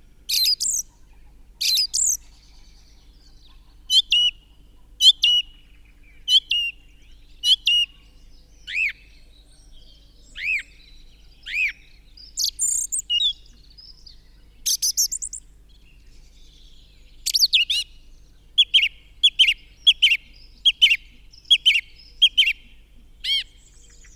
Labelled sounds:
Song Thrush (Turdus philomelos)
- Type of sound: song